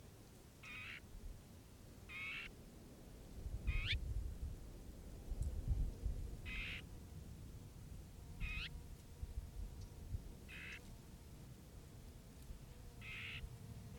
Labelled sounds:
Common Whitethroat (Curruca communis)
- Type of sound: alarm call, call
- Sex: male
- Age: adult
- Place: Arrondissement de Castellane (near Demandolx), Alpes-de-Haute-Provence, Provence-Alpes-Côte d'Azur, France
- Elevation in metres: 1700
- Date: 2022-05-13 12:07